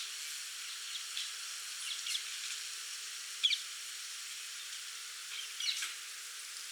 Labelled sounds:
Rose-ringed Parakeet (Psittacula krameri)
- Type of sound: flight call
- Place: Montpellier, Hérault, Languedoc-Roussillon, France
- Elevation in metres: 50
- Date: 2020-04-04 10:40